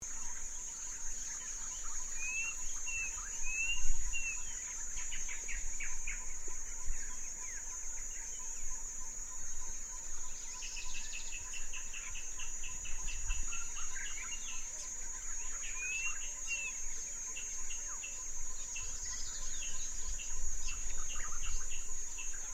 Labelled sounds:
Klaas's Cuckoo (Chrysococcyx klaas)
- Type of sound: song
- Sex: male
- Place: Moka-Biao Trail, Bioko Sur, Equatorial Guinea
- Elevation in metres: 1600
- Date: 2014-12-23 08:30
- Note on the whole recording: Bird was singing from a lone tree in the middle of a clearing; Klaas's Cuckoos appear to occur at high elevations on Bioko, as we had one equally high last year as well. There was a female present in the clearing as well, but it was silent. Abnormal whistles in the last half of the recording are flyby Psittacus erithacus